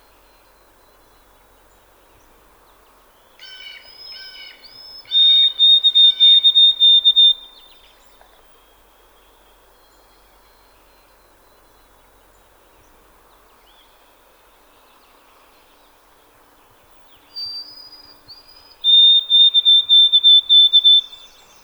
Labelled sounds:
White-throated Sparrow (Zonotrichia albicollis)
- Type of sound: song